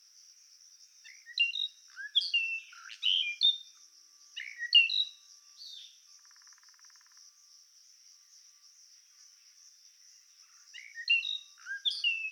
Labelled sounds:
Black Catbird (Melanoptila glabrirostris)
- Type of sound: song
- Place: San Miguel, Cozumel, Quintana Roo, Mexico
- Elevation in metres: 10
- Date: 2016-08-11 16:00